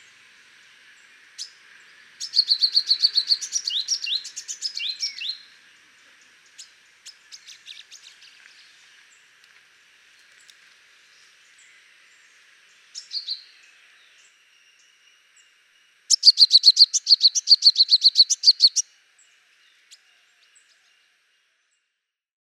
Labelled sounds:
Loten's Sunbird (Cinnyris lotenius)
- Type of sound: song